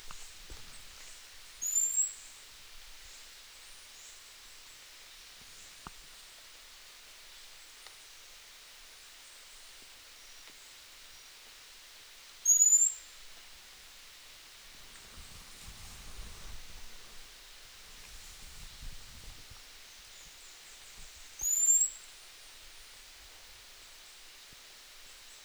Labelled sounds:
Orange-breasted Fruiteater (Pipreola jucunda)
- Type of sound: call
- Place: Amagusa Reserve Pichincha, Ecuador
- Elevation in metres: 1300
- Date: 2023-11-17 13:47